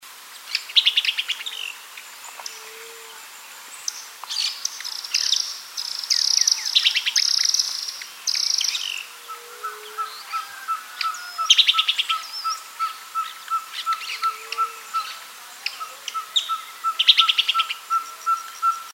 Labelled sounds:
Fuscous Flycatcher (Cnemotriccus fuscatus)
- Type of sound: song
- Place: Serra de Baturité, Ceará, Brazil
- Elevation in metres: 250
- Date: 2006-01-08 06:35
- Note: Agitated because of prescense of Glaucidium brasilianum